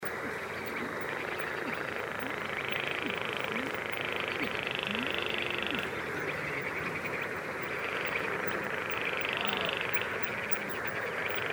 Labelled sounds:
Baillon's Crake (Zapornia pusilla)
- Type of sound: song
- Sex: male
- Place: Skoszewo, Powiat kamieński, Zachodniopomorskie, Poland
- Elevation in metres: 20
- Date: 2022-06-07 22:30
- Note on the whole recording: indicative location